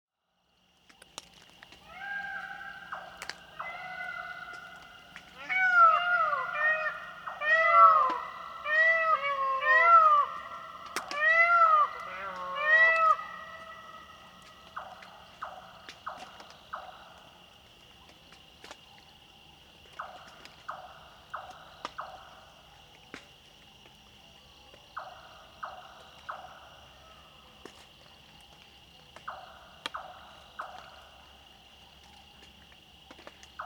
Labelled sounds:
Indian Peafowl (Pavo cristatus)
- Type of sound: song
- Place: Bardiya National Park, Bardiya, Lumbini Province, Nepal
- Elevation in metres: 170
- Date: 2023-02-26 05:00